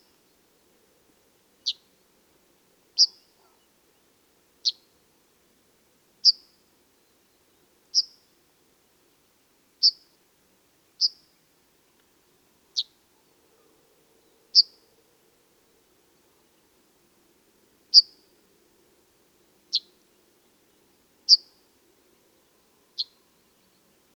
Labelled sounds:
Yellowhammer (Emberiza citrinella)
- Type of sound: call